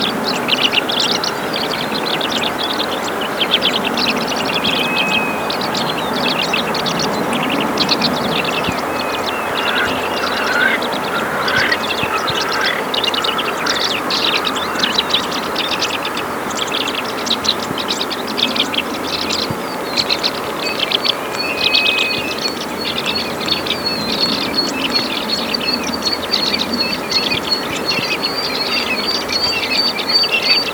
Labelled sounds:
Melodious Lark (Mirafra cheniana)
- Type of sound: song
- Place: Klerksdorp, Southern DC, North West, South Africa
- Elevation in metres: 1300
- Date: 2019-03-10 07:30
- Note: Birds giving distinctive display call with some mimicry